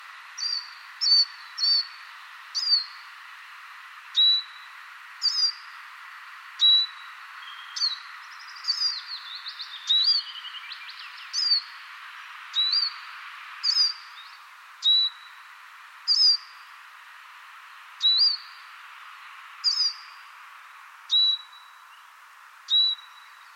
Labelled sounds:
Eurasian Siskin (Spinus spinus)
- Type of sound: call
- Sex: male
- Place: Bardu, Troms, Norway
- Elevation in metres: 80
- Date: 2010-06-12 05:00